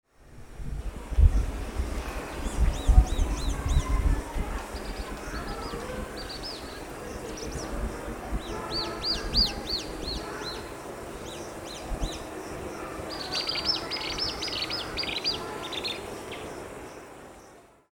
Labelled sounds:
Asian Palm Swift (Cypsiurus balasiensis)
- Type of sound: flight call
- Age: juvenile
- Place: Jessore Sadar Upazila, Jessore, Khulna Division, Bangladesh
- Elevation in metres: 30
- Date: 2015-08-04 18:30